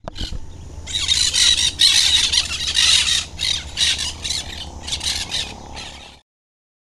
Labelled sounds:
Brown-throated Parakeet (Eupsittula pertinax)
- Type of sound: call
- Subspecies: ocularis
- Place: Corredores, Villa Neily--Calle La Papayera, Costa Rica
- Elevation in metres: 20
- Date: 2017-09-14 07:00